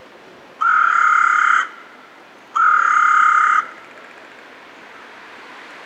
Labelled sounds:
Hooded Crow (Corvus cornix)
- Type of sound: call
- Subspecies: cornix
- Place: Berlin-Kreuzberg, Mariannenplatz, Germany
- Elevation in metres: 40
- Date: 2024-02-14 16:15